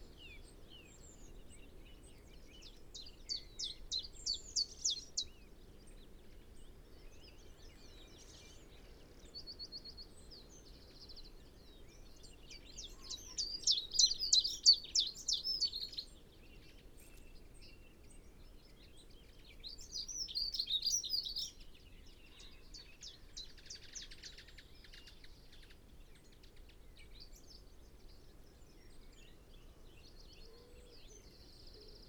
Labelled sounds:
Common Chiffchaff (Phylloscopus collybita)
- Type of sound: song
- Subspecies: collybita
- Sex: male
- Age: adult
- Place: Ryedale District, (near West Lutton), North Yorkshire, England, United Kingdom
- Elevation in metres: 100
- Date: 2022-04-16 06:42